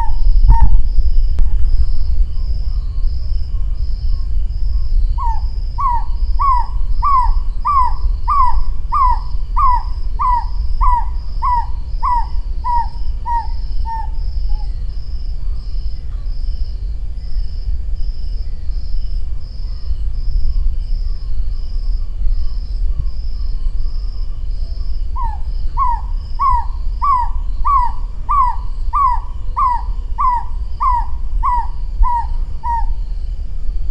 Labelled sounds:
African Barred Owlet (Glaucidium capense)
- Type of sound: call